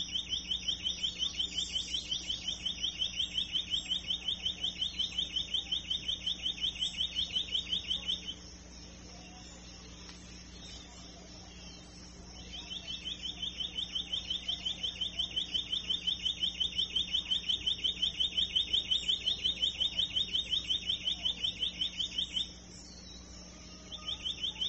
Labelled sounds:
Scrub Greenlet (Hylophilus flavipes)
- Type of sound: call